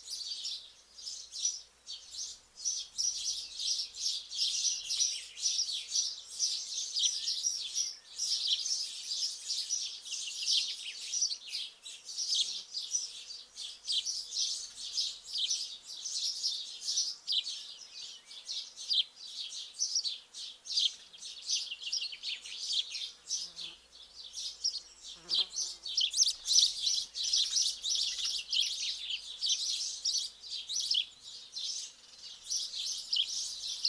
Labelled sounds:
House Sparrow (Passer domesticus)